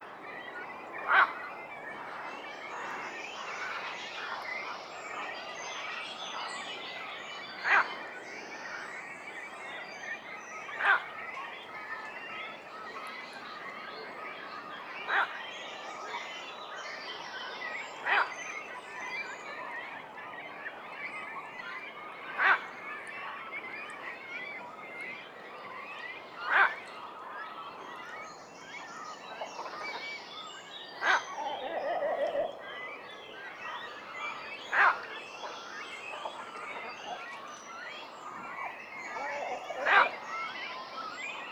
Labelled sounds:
Black-crowned Night Heron (Nycticorax nycticorax)
- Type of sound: call
- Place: Hensies, Hainaut, Région wallonne, Belgium
- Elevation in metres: 10
- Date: 2015-07-10 09:00